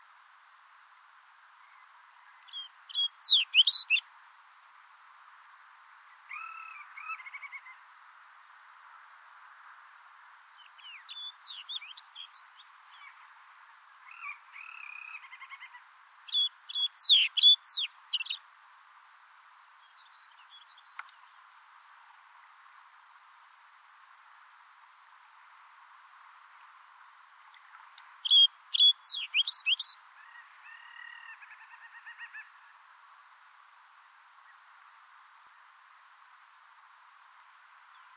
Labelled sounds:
Snow Bunting (Plectrophenax nivalis)
- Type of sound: song
- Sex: male
- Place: Hotellneset, Longyearbyen, Svalbard, Norway
- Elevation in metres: 25
- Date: 2017-05-29 04:00
- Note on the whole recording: Bird in breeding rocky outcrop near airport. Telinga parabolic stereo and Zoom H5